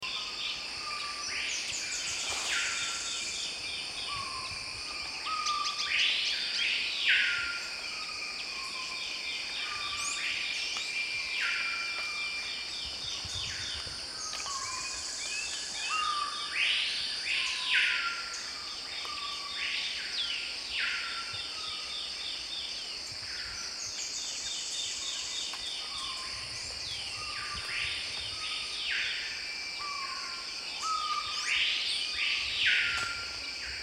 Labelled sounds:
Chestnut-shouldered Antwren (Euchrepomis humeralis)
- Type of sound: song
- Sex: male
- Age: adult
- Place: Rio Javarí, AM. Reserva Natural Palmarí, Brazil
- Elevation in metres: 80
- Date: 2020-09-23 10:00